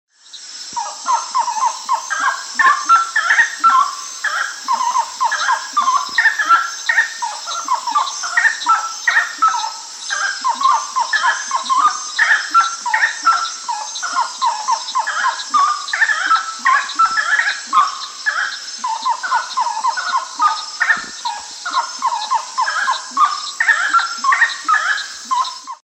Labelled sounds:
Grey-cowled Wood Rail (Aramides cajaneus)
- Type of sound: song
- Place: Lower Rio Caura area, Bolivar, Venezuela
- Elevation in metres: 50
- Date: 1993-10-30
- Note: ID certainty 100%. (Archiv. tape 5 side A track 7 seq. B)